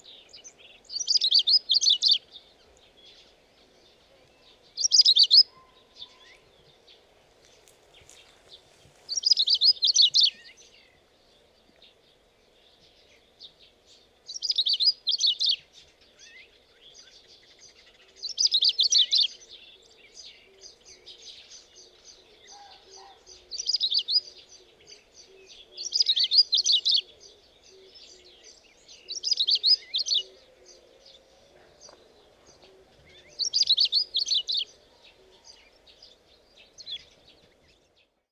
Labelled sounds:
Long-tailed Rosefinch (Carpodacus sibiricus)
- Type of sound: song